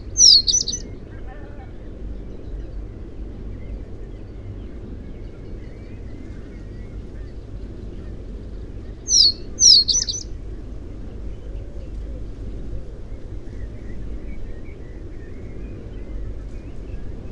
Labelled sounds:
Common Reed Bunting (Emberiza schoeniclus)
- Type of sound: song